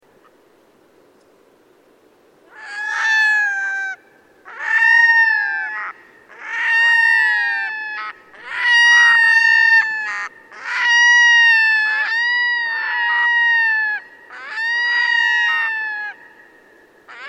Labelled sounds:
Red-throated Loon (Gavia stellata)
- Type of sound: call, song
- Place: Knuthöjdmossen, Hällefors Närke, Sweden
- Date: 2010-07-19 05:00